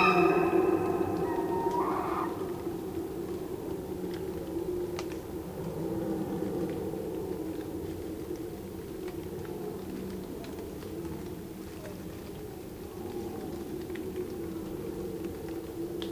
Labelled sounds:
Tawny Owl (Strix aluco)